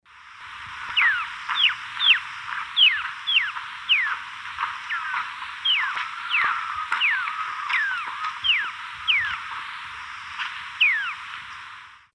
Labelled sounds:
White-tailed Shrike-Tyrant (Agriornis albicauda)
- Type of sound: song
- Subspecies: pollens
- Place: Pichincha: 2 km E of Calacalí, Ecuador
- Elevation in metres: 2800
- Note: Filtered. Arid open country with scattered herbs and bushes. Moore et al. 2013: Bird Sounds of Ecuador DVD